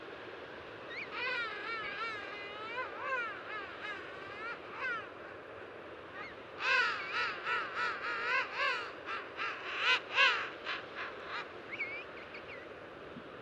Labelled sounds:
King Penguin (Aptenodytes patagonicus)
- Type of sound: call
- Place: Bahia Inutil, San Clemente, XII Region, Chile
- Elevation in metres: 0
- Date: 2015-04-15 15:00